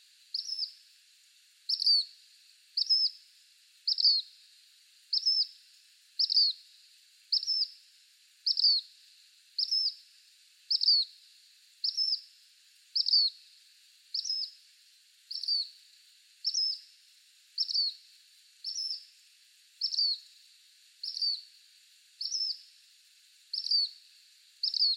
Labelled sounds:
Black Phoebe (Sayornis nigricans)
- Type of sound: dawn song